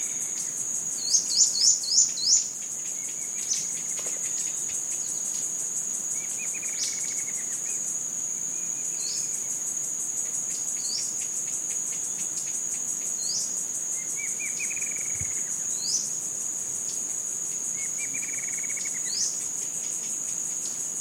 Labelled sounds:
Plain Xenops (Xenops minutus)
- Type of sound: call, song
- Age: adult, uncertain
- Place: Reserva Biológica das Perobas, Tuneiras do Oeste, Brazil
- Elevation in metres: 500
- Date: 2020-02-09 07:00